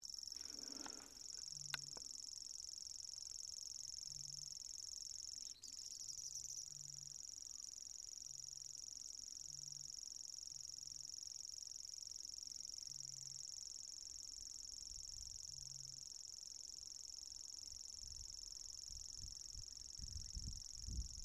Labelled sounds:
Common Grasshopper Warbler (Locustella naevia)
- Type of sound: song
- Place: Gmina Goniądz, Mońki County, podlaskie, Poland
- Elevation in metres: 110
- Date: 2017-05-12 00:13